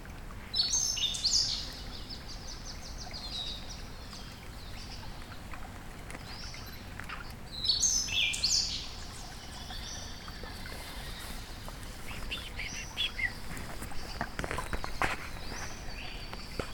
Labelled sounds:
Orange-billed Nightingale-Thrush (Catharus aurantiirostris)
- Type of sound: song